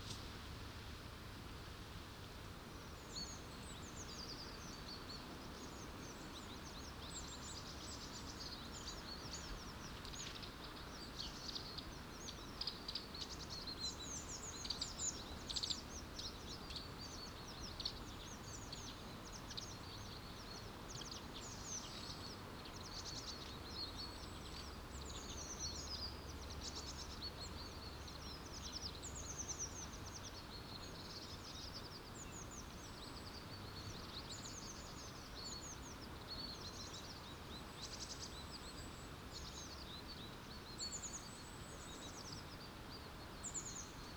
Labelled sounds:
Lapland Longspur (Calcarius lapponicus)